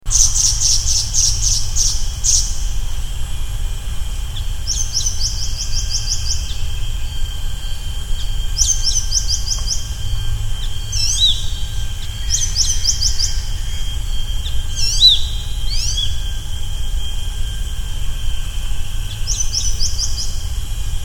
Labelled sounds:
Streaked Bulbul (Ixos malaccensis)
- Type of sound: call, song
- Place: Sungai Wain Protection Forest, East Kalimantan, Borneo, Indonesia
- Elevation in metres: 50
- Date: 2005-04-20
- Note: Early morning. In canopy. Bird not seen. Score for one song phrase